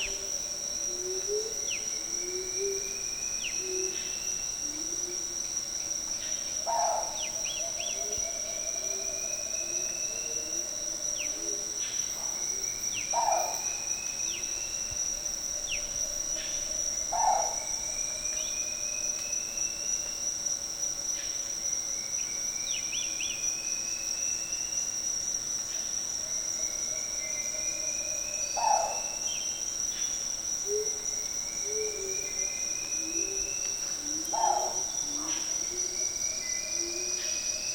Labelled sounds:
Philippine Frogmouth (Batrachostomus septimus)
- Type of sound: call